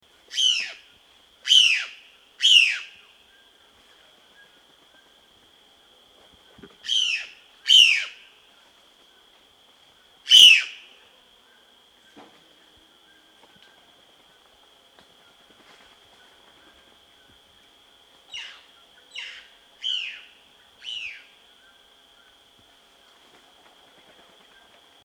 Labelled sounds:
Violaceous Jay (Cyanocorax violaceus)
- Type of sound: call
- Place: Amajari, State of Roraima, Brazil
- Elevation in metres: 130
- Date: 2019-01-31 07:30